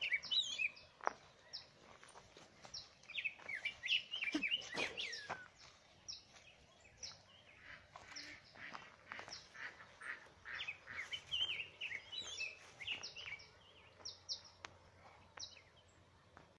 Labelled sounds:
Black-backed Grosbeak (Pheucticus aureoventris)
- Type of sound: song